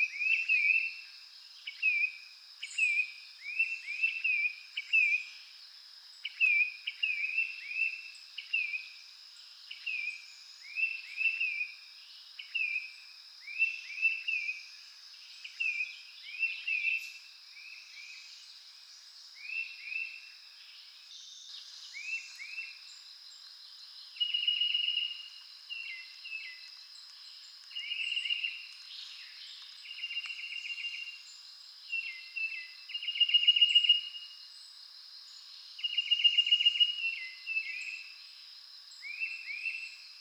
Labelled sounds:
Tufted Titmouse (Baeolophus bicolor)